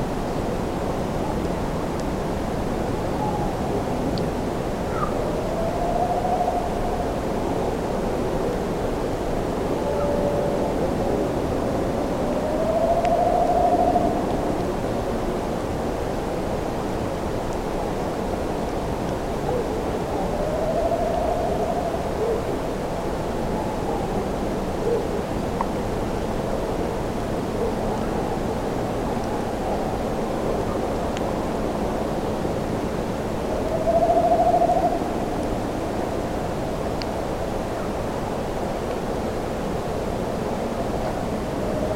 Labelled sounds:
Tawny Owl (Strix aluco)
- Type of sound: song